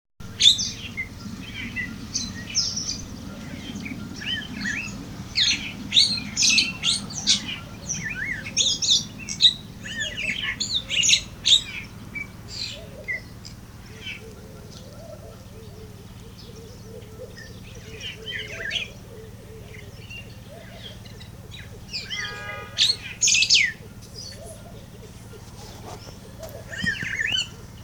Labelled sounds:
Greater Blue-eared Starling (Lamprotornis chalybaeus)
- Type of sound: call, song
- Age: adult
- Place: University Campus, Maiduguri, Borno, Nigeria
- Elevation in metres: 340
- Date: 2020-11-12 16:30